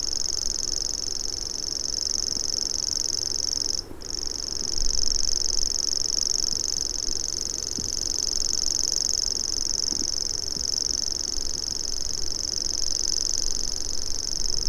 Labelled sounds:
Common Grasshopper Warbler (Locustella naevia)
- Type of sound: song